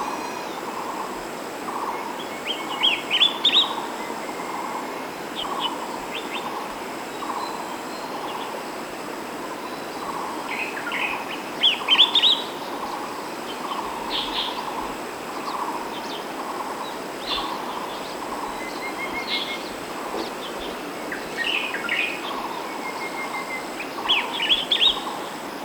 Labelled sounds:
Collared Finchbill (Spizixos semitorques)
- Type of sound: song